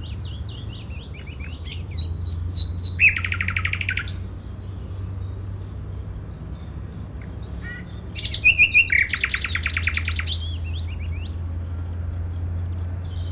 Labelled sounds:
Common Nightingale (Luscinia megarhynchos)
- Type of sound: song